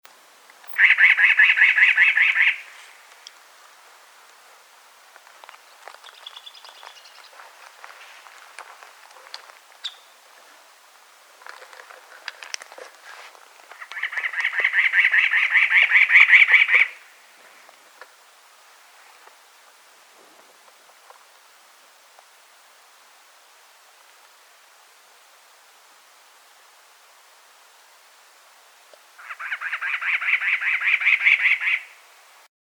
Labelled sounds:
Cactus Wren (Campylorhynchus brunneicapillus)
- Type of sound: song
- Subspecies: bryanti
- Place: Mesa la Pitahaya, Mexico
- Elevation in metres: 300
- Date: 2001-03-04 11:20